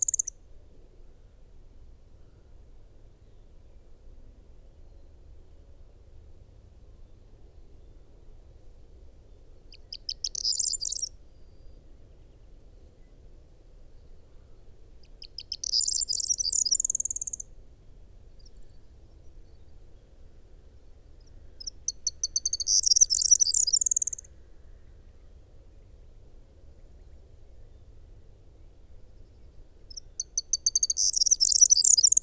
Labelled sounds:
Corn Bunting (Emberiza calandra)
- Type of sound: song